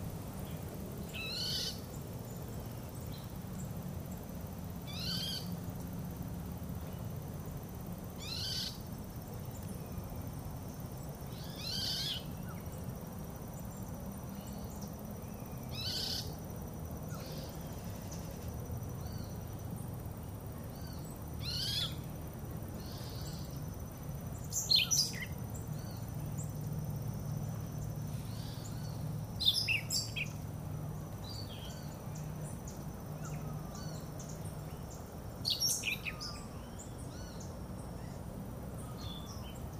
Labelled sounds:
Orange-billed Nightingale-Thrush (Catharus aurantiirostris)